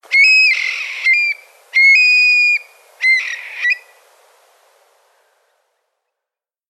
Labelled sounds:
Eurasian Stone-curlew (Burhinus oedicnemus)
- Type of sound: call
- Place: Cabras, Provincia di Oristano, Sardegna, Italy
- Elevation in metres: 20
- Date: 2017-05-14 08:00